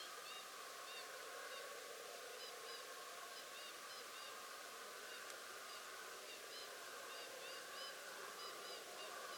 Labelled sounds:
Northern Lapwing (Vanellus vanellus)
- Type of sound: call
- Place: Hov, Uppsala, Uppsala län, Sweden
- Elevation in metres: 30
- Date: 2023-04-21 22:49